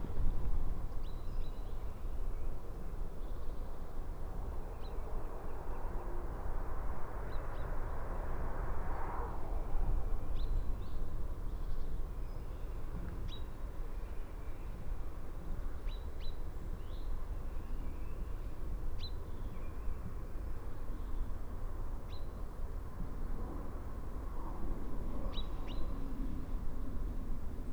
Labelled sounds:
Common Chaffinch (Fringilla coelebs)
- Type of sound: call
- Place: MANHAY Carrefour (near Manhay), Luxembourg, Région Wallonne, Belgium
- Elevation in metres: 440
- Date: 2023-02-22 13:00